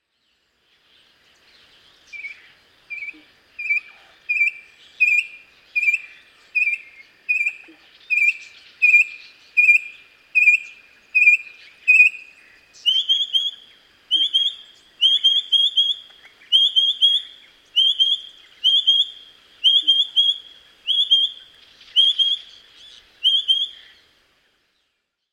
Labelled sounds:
Noisy Miner (Manorina melanocephala)
- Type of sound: song
- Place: Capertee River, NSW, Australia
- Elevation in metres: 320
- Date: 2014-03-04 17:30